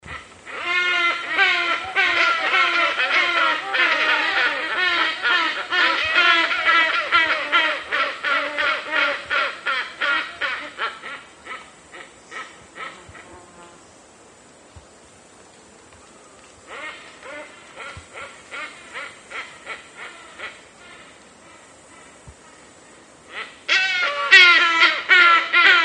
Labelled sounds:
Silvery-cheeked Hornbill (Bycanistes brevis)
- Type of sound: call
- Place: Taita Hills, Chawia Forest, Kenya
- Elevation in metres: 1600
- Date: 2012-01-10